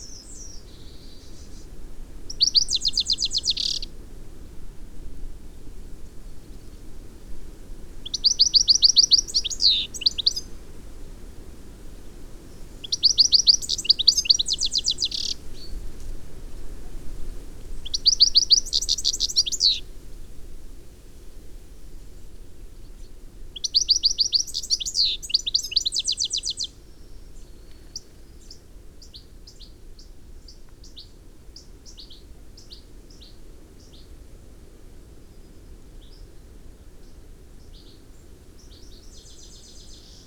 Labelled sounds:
European Goldfinch (Carduelis carduelis)
- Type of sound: song